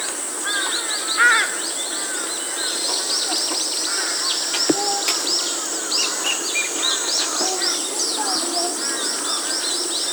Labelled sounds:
Brown-eared Bulbul (Hypsipetes amaurotis)
- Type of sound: call, song
- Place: Motobu-chō, Kunigami-gun, Okinawa-ken, Japan
- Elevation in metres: 90
- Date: 2018-07-27 17:55
- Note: Tascam DR100 MKIII + Rode NTG 3